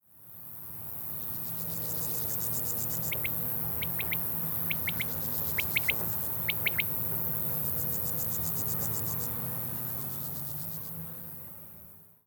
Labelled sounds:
Common Quail (Coturnix coturnix)
- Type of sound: song
- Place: Ludwigsburg (near Eberdingen), Stuttgart, Baden-Württemberg, Germany
- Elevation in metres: 380
- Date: 2019-07-20 10:55
- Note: Cut 2 of 2 (XC488541). Singing Quail hidden in cornfield. Now I'm in open farmland and a bit closer to the Quail. High-pass filter 75 Hz 48 dB, 400 Hz 6 dB, Volume +10 dB